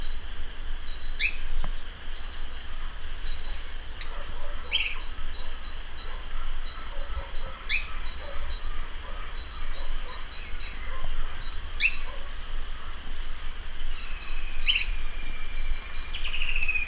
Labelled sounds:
Stripe-necked Tody-Tyrant (Hemitriccus striaticollis)
- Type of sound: song
- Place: Estancia Sehuencoma, Bolivia
- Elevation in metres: 170
- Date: 2015-09-11 08:00
- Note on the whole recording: A single bird in shaded canopy of swampy Motacu palm forest edge bordering a wetland